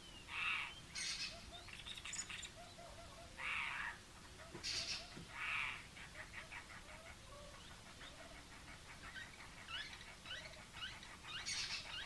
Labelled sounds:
Eurasian Hoopoe (Upupa epops)
- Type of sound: call